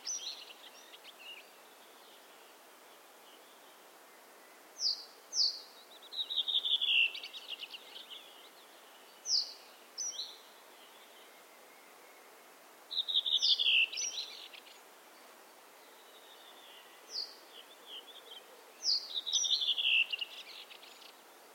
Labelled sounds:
Redwing (Turdus iliacus)
- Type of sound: song